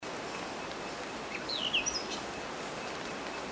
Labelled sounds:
Mountain Thornbill (Acanthiza katherina)
- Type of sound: call, song
- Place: Queensland: Cape York Peninsula: Daintree NP, Australia
- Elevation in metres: 100
- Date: 1999-07-30 10:30
- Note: Ref.: 41:25-41:29